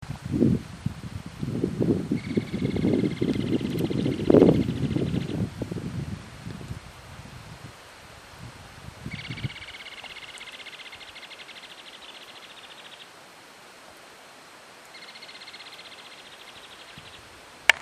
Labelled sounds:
Rusty-backed Antwren (Formicivora rufa)
- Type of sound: metros call, song
- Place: Porto Estrela, Mato Grosso Por volta de, Brazil
- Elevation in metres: 800
- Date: 2017-07-19 09:00